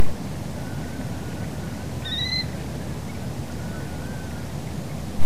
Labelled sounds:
Little Grebe (Tachybaptus ruficollis)
- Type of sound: nocturnal flight call, wail
- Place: Ireland (near Ballyvoge), Cork, County Cork, Ireland
- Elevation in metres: 50
- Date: 2021-08-24 03:00